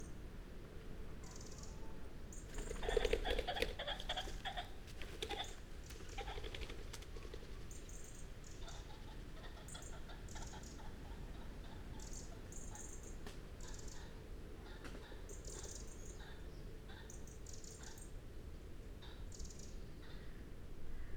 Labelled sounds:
Common Pheasant (Phasianus colchicus)
- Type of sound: call
- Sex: female, male
- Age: adult
- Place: Ryedale District (near West Lutton), North Yorkshire, England, United Kingdom
- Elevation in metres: 100
- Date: 2020-11-19 06:59